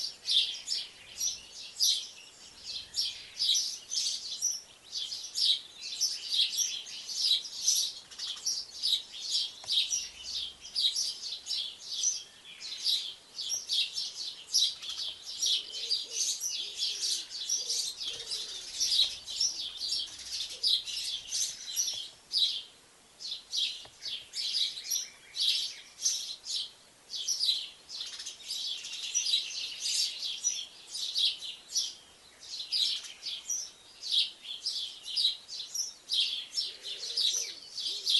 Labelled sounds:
House Sparrow (Passer domesticus)